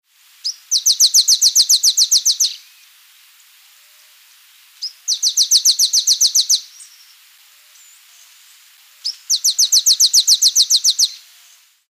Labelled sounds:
Chaco Sparrow (Rhynchospiza strigiceps)
- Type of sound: song
- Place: La Cumbre, El Pungo, Cordoba, Argentina